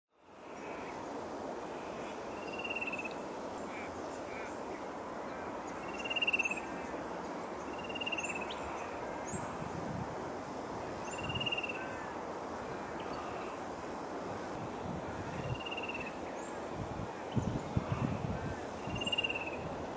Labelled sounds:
Fan-tailed Cuckoo (Cacomantis flabelliformis)
- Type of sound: call
- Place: Churchill National Park, Lysterfield, Victoria, Australia
- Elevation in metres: 102
- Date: 2015-07-24 09:30